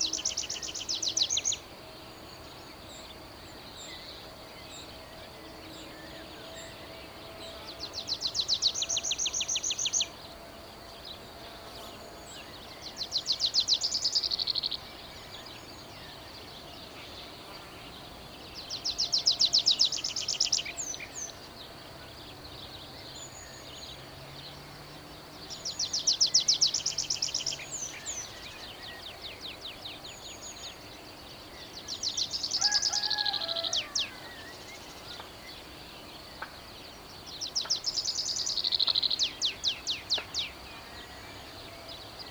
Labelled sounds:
Tree Pipit (Anthus trivialis)
- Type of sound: song